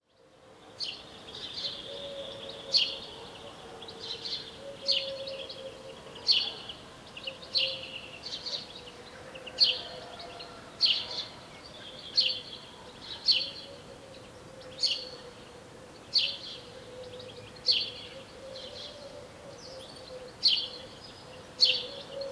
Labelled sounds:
House Sparrow (Passer domesticus)
- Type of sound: call
- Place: Santa Maria, Mato Santo Espírito(near Tavira), Tavira, Faro, Portugal
- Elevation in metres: 30
- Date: 2020-03-12 07:05